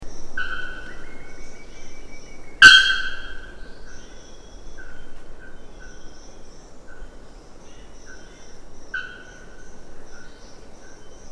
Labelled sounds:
Bare-throated Bellbird (Procnias nudicollis)
- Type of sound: song
- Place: Green Trail, Reserva Ecológica de Guapiaçu, RJ, Brazil
- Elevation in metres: 170
- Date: 2014-09-14 06:43
- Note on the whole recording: Extended cut of lekking males, from high atop canopy trees in advanced secondary forest. Birds between 50-75m from microphone, yet astonishingly loud. Same general area as XC243713 and XC243714. This is the loudest of the three samples from this date and location